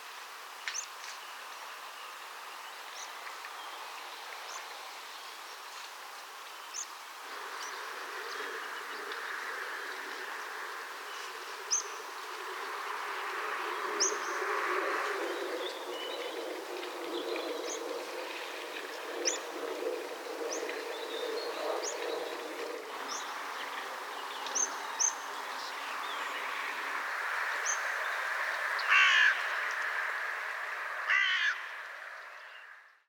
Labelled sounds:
Water Pipit (Anthus spinoletta)
- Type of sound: flight call